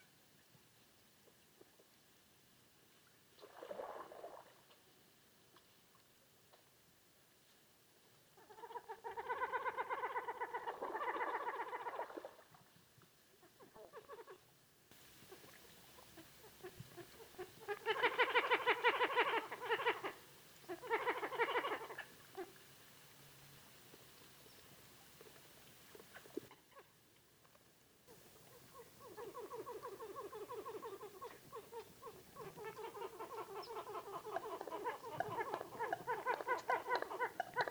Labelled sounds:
Pied-billed Grebe (Podilymbus podiceps)